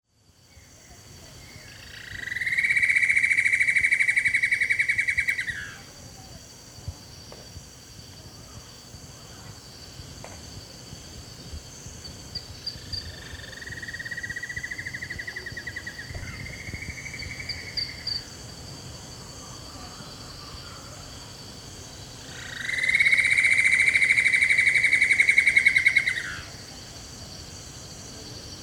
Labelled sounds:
Cinnamon-throated Woodcreeper (Dendrexetastes rufigula)
- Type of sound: song
- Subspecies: devillei
- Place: Orellana: 'Yuturi Lodge', s-bank Río Napo, Ecuador
- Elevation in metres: 210
- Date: 1996-07-09 18:20